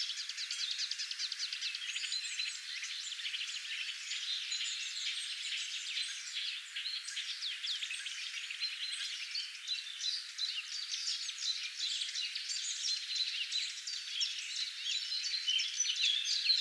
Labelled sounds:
Marsh Warbler (Acrocephalus palustris)
- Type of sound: song